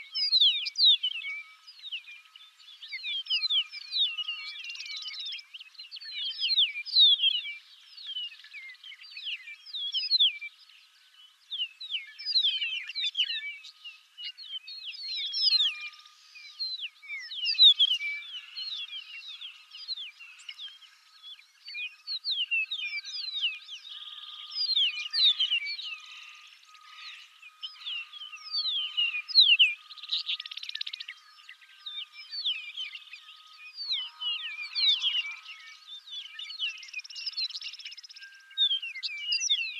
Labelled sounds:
Western Meadowlark (Sturnella neglecta)